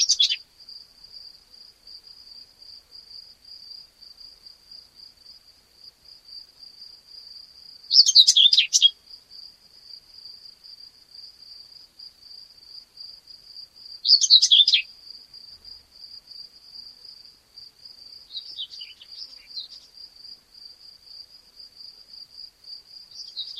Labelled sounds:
Common Whitethroat (Curruca communis)
- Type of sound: song